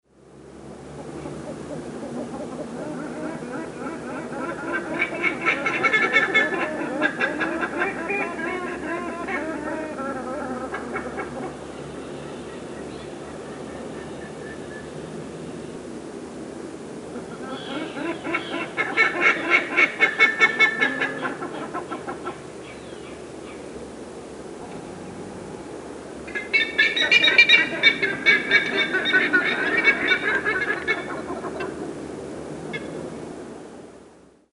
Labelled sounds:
Black-faced Ibis (Theristicus melanopis)
- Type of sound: song
- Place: PN Lago Puelo, Chubut, Argentina
- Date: 1994-08-20